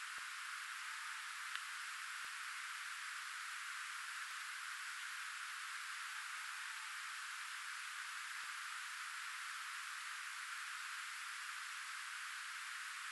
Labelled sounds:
Tawny Owl (Strix aluco)
- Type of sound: call